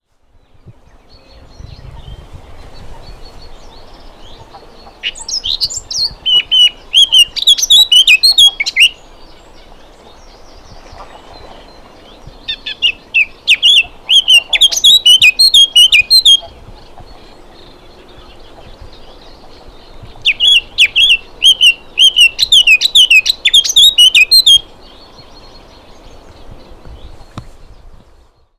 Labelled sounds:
Eurasian Blackcap (Sylvia atricapilla)
- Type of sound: song
- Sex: male
- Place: Broadland (near Strumpshaw), Norfolk, England, United Kingdom
- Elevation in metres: 0
- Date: 2017-05-11 07:30